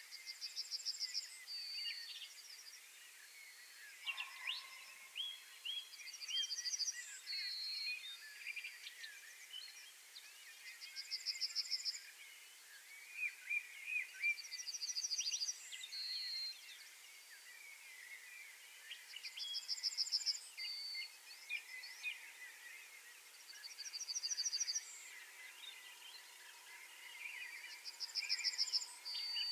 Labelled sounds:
Yellowhammer (Emberiza citrinella)
- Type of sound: song